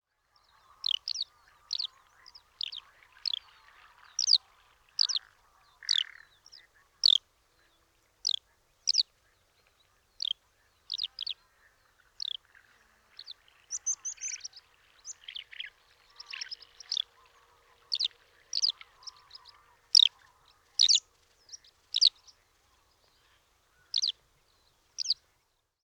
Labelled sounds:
Eurasian Skylark (Alauda arvensis)
- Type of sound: call, flight call
- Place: Tullgarn, Hölö, Södermanland, Sweden
- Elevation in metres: 0
- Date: 2021-09-26 07:45
- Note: Recorded: • flight call, e.g. chirrup and tschirit, e.g. at 0:03.2 and 0:07 General observations: Muddy shore of a shallow sea bay. Wet pastures in the sorroundings. A Skylark calls while flying. Clear skies. Temperature: 7°C/44.6°F. No wind. Other distinguishable species: • Canada Goose, Branta canadensis, call, gorrrack, at 0:02 (vaguely) • Mallard, Anas platyrhynchos, call, quack quack, at 0:06.5 • Meadow Pipit, Anthus pratensis, flight call, ist ist, at e.g. 0:13.7 Sound classification and rendering: NatureGuides, 2020, Birds of Western Palearctic, AppStore Recording equipment: Dodotronic Hi-sound Stereo AOL Parabolic Microphone, Sony PCM-A10 Recorder